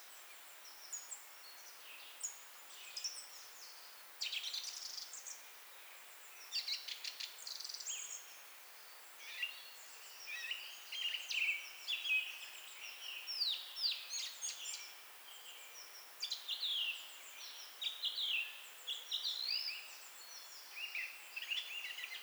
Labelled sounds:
Song Thrush (Turdus philomelos)
- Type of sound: song